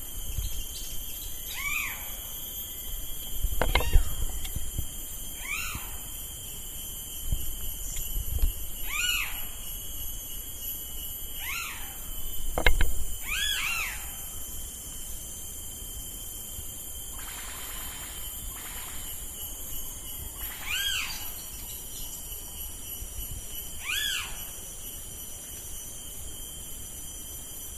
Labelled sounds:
Banded Broadbill (Eurylaimus javanicus)